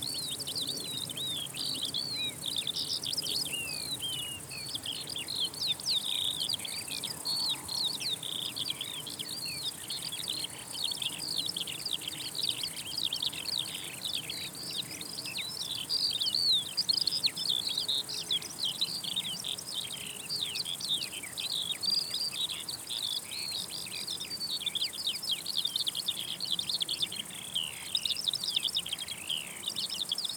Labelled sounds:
Eurasian Skylark (Alauda arvensis)
- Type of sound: song